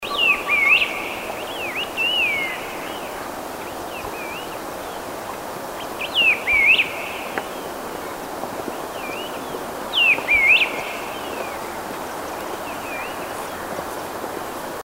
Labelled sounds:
Black-faced Laughingthrush (Trochalopteron affine)
- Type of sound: song
- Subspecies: bethelae
- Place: Bhutan Dochu La, Bhutan
- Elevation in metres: 3200
- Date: 2012-11-06 10:00